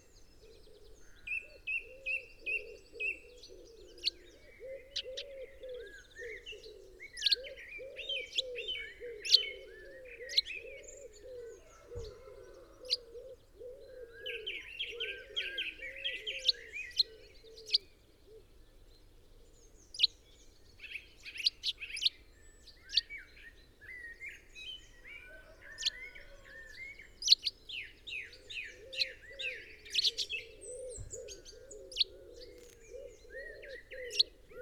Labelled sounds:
Eurasian Tree Sparrow (Passer montanus)
- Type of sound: call